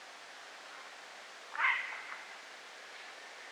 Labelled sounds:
Grey Heron (Ardea cinerea)
- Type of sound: nocturnal flight call
- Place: Augan, Morbihan, Bretagne, France
- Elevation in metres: 90
- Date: 2020-04-04 22:30